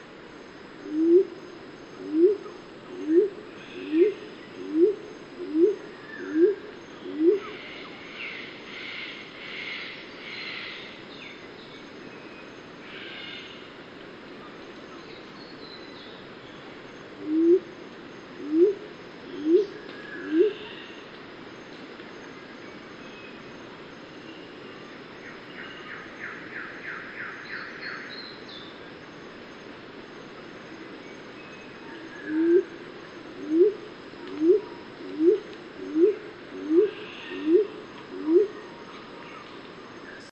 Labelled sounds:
Superb Fruit Dove (Ptilinopus superbus)
- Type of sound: song